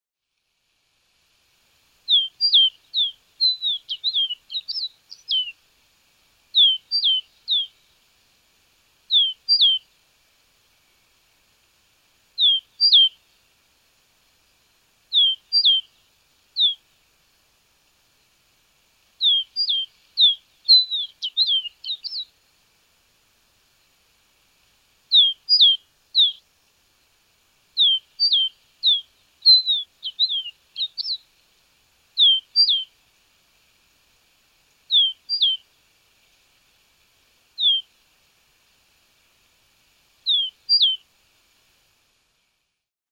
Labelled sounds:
Chestnut Seedeater (Sporophila cinnamomea)
- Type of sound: song
- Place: Estancia Las Cruces, Perdices, Entre Rios, Argentina
- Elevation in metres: 49
- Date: 2001-12-02